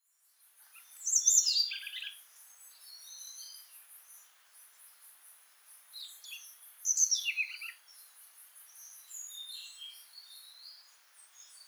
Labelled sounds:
Hainan Blue Flycatcher (Cyornis hainanus)
- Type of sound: song
- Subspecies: hainanus
- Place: Phou Phanang (SW slope), Vientiane Prefecture, Laos
- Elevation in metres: 300
- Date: 2020-11-08 08:45